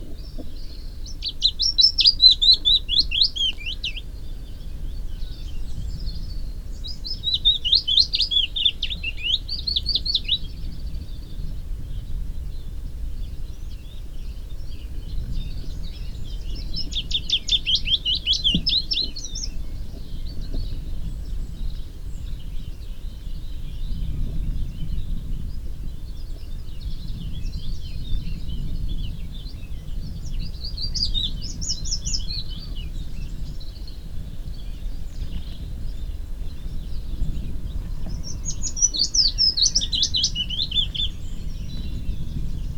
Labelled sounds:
Willow Warbler (Phylloscopus trochilus)
- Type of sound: song
- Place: Bonrepos, Hautes-Pyrénées, Occitanie, France
- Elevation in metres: 500
- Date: 2017-04-05 09:30
- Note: TascamDR05 - Parabole Wildtronics - 65 Bonrepos, la Gouteyre. Le 5 avril 2017. Normalized. 9h44